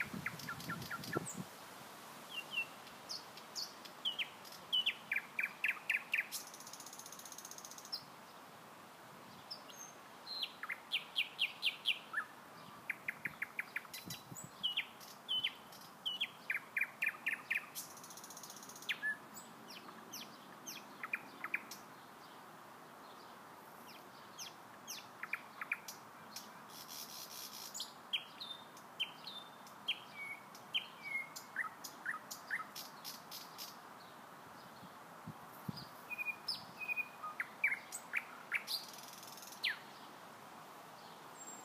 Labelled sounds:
Thrush Nightingale (Luscinia luscinia)
- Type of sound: song